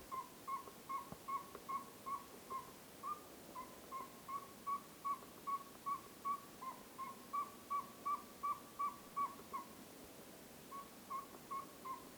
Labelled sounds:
Northern Saw-whet Owl (Aegolius acadicus)
- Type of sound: song